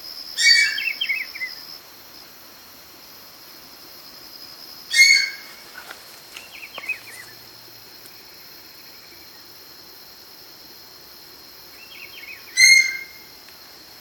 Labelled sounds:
Giant Wood Rail (Aramides ypecaha)
- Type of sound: call
- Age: adult
- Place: Taquaral de Goiás, Taquaral de Goiás, Goiás, Brazil
- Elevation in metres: 750
- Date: 2022-03-03 6:10